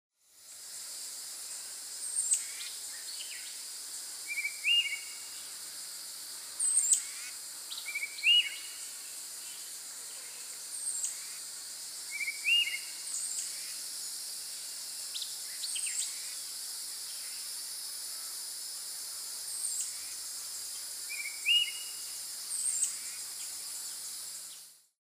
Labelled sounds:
Tufted Titmouse (Baeolophus bicolor)
- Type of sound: call
- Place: Harris Neck National Wildlife Refuge, Georgia, United States
- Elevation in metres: 10
- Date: 2015-07-05 10:14
- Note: in large oaks